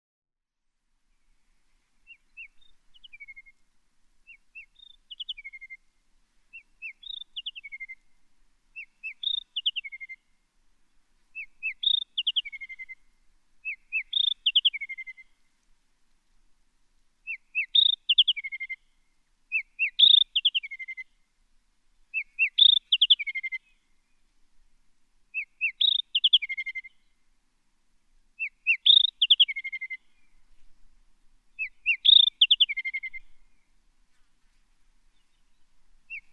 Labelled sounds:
Rufous Fieldwren (Calamanthus campestris)
- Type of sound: song
- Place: Flinders Ranges, South Australia, Australia
- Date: 2023-10-23 09:00